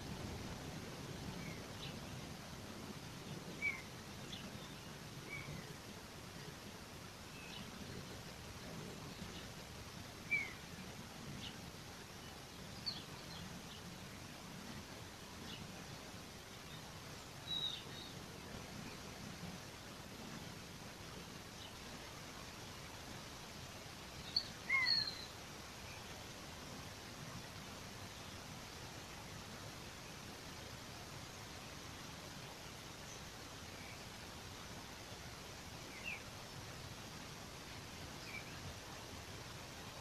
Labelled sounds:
Grey-headed Woodpecker (Picus canus)
- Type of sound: song